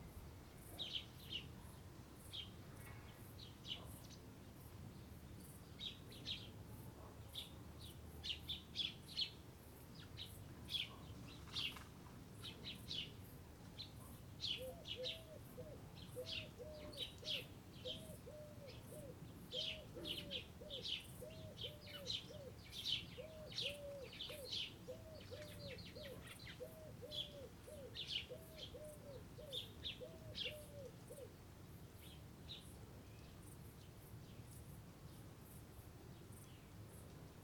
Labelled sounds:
House Sparrow (Passer domesticus)
- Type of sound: call